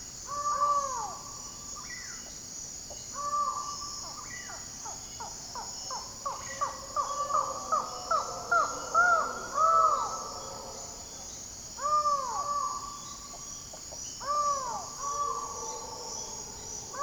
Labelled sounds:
Collared Forest Falcon (Micrastur semitorquatus)
- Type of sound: duet